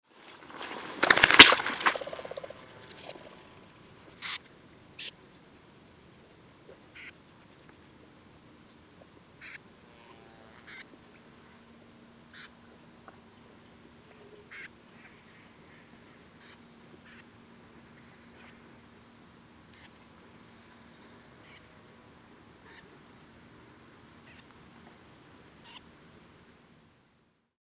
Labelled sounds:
Jack Snipe (Lymnocryptes minimus)
- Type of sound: call
- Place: Ryholm, Västergötland, Sweden
- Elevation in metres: 90
- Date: 2015-10-04 12:14
- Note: The recording is boosted by 6 dB